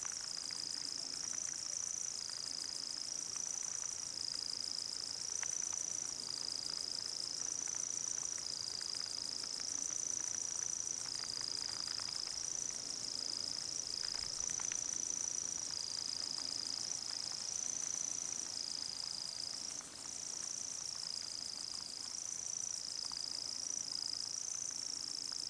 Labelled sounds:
Common Grasshopper Warbler (Locustella naevia)
- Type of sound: song